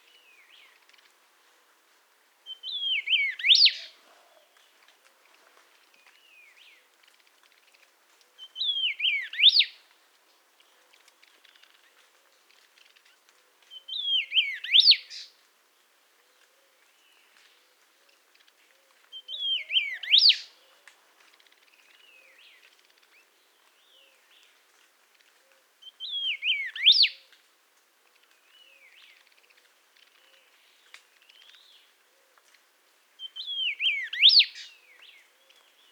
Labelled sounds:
Sunda Bush Warbler (Horornis vulcanius)
- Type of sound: song